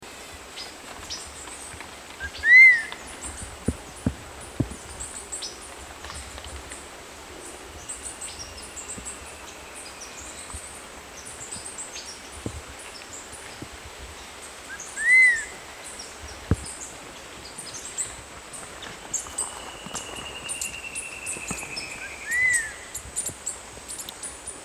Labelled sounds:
Black Hawk-Eagle (Spizaetus tyrannus)
- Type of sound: song
- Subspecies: serus
- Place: Rio Javarí, AM. Reserva Natural Palmarí, Brazil
- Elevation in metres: 80
- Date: 2020-09-24 08:00